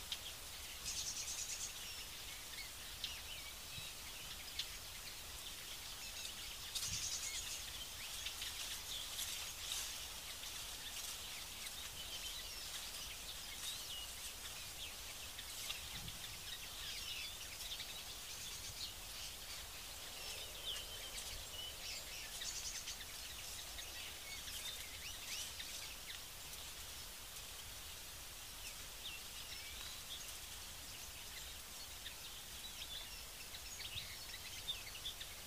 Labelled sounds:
Common Linnet (Linaria cannabina)